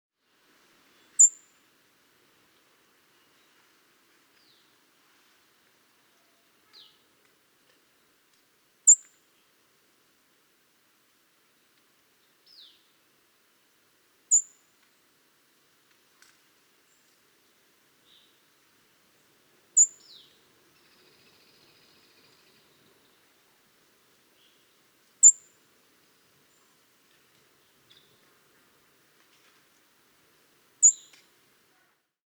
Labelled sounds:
Yellowish Flycatcher (Empidonax flavescens)
- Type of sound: call
- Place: Sendero los Quetzales (Cerro Punta side), Panama
- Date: 2015-03-02 12:00